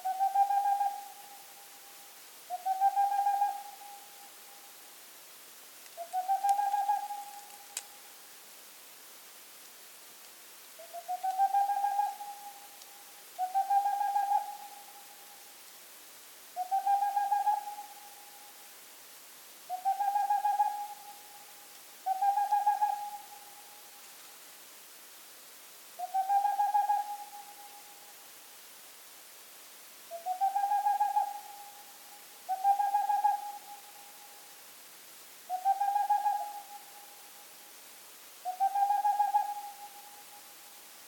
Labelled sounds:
Boreal Owl (Aegolius funereus)
- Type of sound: song